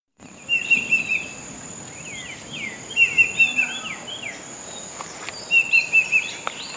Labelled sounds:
Banded Bay Cuckoo (Cacomantis sonneratii)